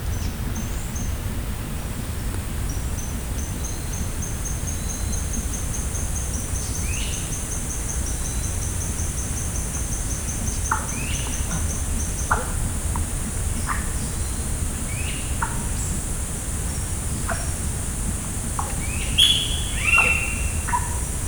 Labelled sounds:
Chestnut-headed Oropendola (Psarocolius wagleri)
- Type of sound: song